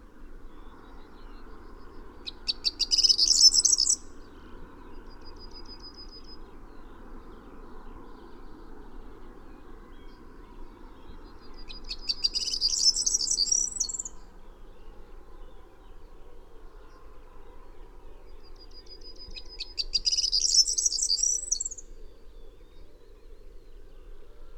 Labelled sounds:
Corn Bunting (Emberiza calandra)
- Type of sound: song